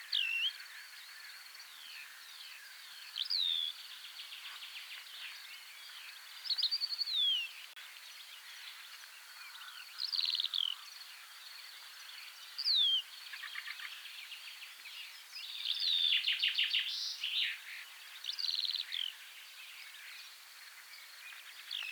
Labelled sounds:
Eurasian Skylark (Alauda arvensis)
- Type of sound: call, long series of calls
- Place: Bavaria, Egelsee (near Hofstetten), Landsberg/Lech, Oberbayern, Bayern, Germany
- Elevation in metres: 650
- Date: 2017-06-18 06:20